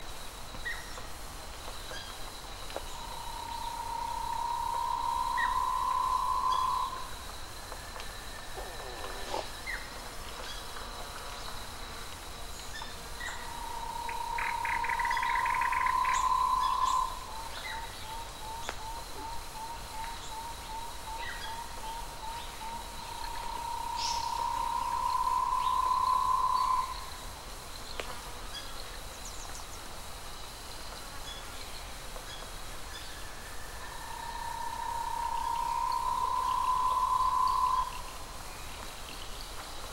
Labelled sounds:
White-breasted Tapaculo (Eleoscytalopus indigoticus)